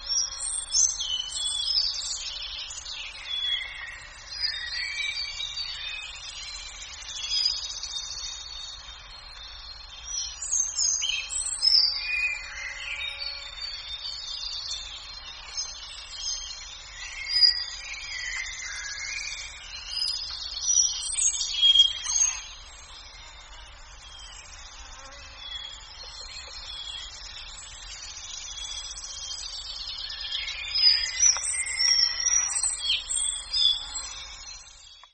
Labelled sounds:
Collared Flycatcher (Ficedula albicollis)
- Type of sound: song